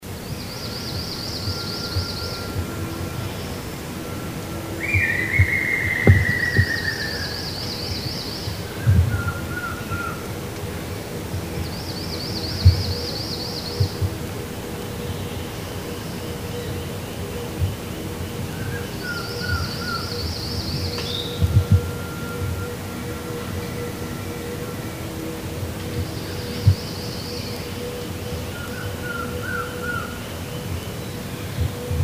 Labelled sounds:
Tooth-billed Wren (Odontorchilus cinereus)
- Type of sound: song
- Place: Right bank of Rio Teles Pires, Jacareacanga, Para, Brazil
- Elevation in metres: 190
- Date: 2009-06-03 06:50
- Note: discussed in the mysteries page (cat.n 1054)